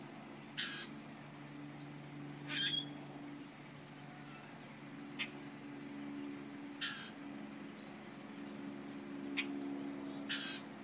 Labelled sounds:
Common Grackle (Quiscalus quiscula)
- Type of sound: call
- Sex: male
- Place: Falmouth, Barnstable, Massachusetts, United States
- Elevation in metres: 10
- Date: 2013-05-01 10:00
- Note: Common Grackle calling from the top of a tree. Not modified